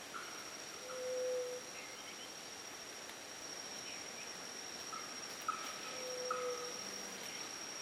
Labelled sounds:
Grey-fronted Dove (Leptotila rufaxilla)
- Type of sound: song
- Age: adult
- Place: Porto Franco, Maranhão Ecopousada Brasil, Brazil
- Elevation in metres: 280
- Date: 2022-12-01 8:29
- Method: in the hand